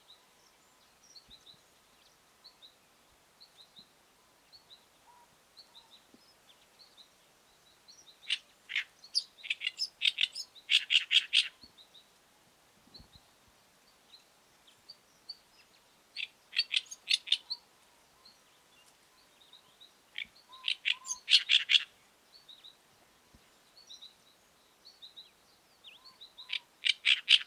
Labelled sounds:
Oriental Reed Warbler (Acrocephalus orientalis)
- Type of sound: song